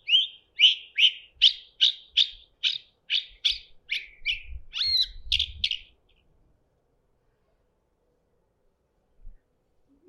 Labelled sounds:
Patagonian Mockingbird (Mimus patagonicus)